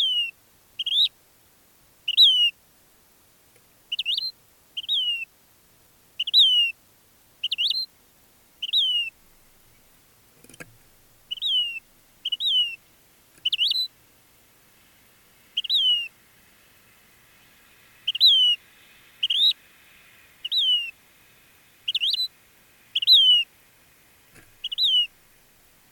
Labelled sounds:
Say's Phoebe (Sayornis saya)
- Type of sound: song